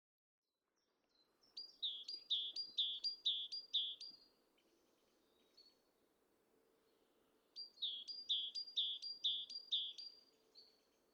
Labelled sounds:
Great Tit (Parus major)
- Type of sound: song
- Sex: male
- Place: Brumunddal, Langodden, Furnesfjorden, Norway
- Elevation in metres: 120
- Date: 2018-04-18 14:18